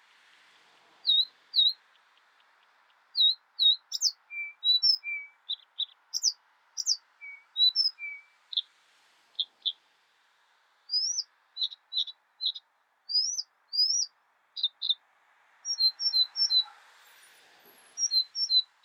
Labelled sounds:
Blyth's Reed Warbler (Acrocephalus dumetorum)
- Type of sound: song